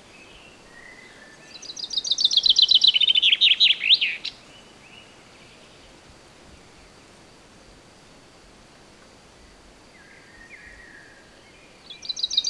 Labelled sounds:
Common Chaffinch (Fringilla coelebs)
- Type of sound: song